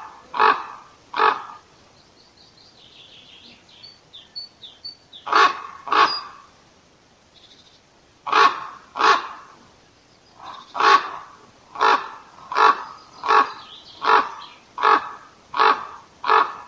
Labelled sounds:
Northern Raven (Corvus corax)
- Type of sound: call